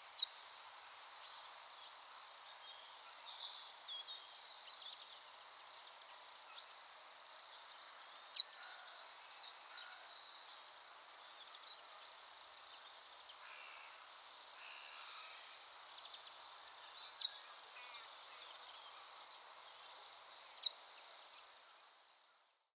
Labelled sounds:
Zitting Cisticola (Cisticola juncidis)
- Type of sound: call